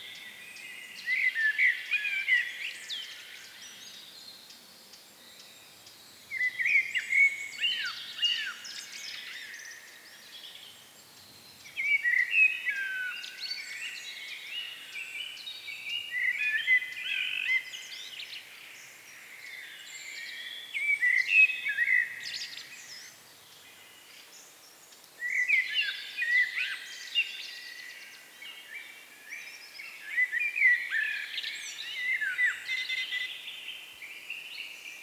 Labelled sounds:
Common Blackbird (Turdus merula)
- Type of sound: song